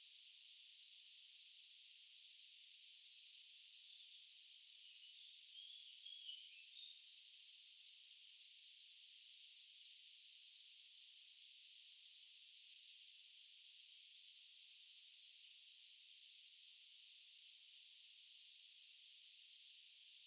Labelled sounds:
European Robin (Erithacus rubecula)
- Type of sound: call